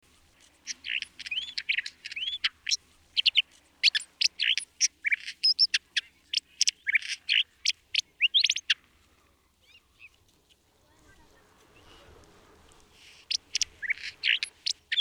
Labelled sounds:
Red-breasted Wheatear (Oenanthe bottae)
- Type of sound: song
- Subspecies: frenata
- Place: Dinsho wetlands, Ethiopia
- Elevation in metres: 3000
- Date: 2014-12-31 16:30
- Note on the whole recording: natural vocalization; song from a bird perched on a tall stalk in a grassy open pasture, near a large pond